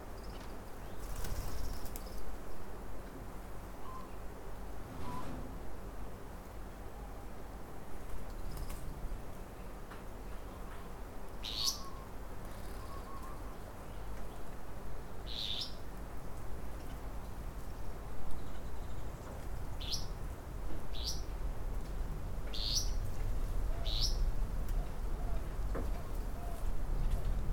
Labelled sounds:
Paperbark Flycatcher (Myiagra nana)